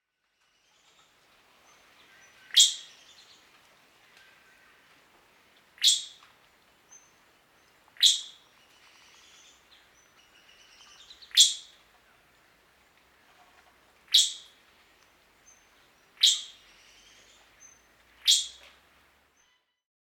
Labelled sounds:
Lesser Melampitta (Melampitta lugubris)
- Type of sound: call
- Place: near Kumul Lodge, Enga province, Papua New Guinea
- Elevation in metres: 2400
- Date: 2012-07-24 07:30